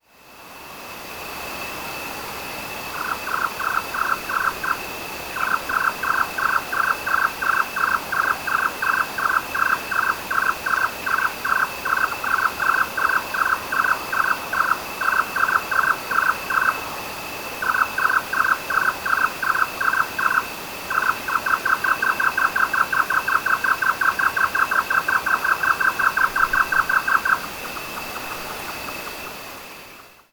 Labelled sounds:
Red-necked Nightjar (Caprimulgus ruficollis)
- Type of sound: song
- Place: Marjal dels Moros (Sagunt), Valencia, Comunidad Valenciana, Spain
- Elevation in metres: 0
- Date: 2020-06-08 22:06
- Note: Grabación realizada en un entorno de rastrojeras con árboles diseminados, al lado de una pequeña balsa de agua con carrizos y Tamarix